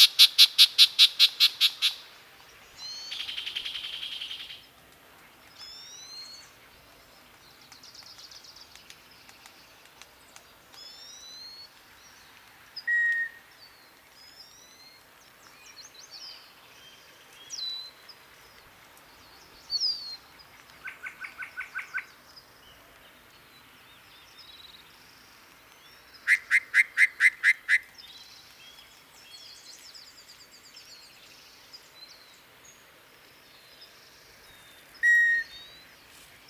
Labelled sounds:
Yellow-breasted Chat (Icteria virens)
- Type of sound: song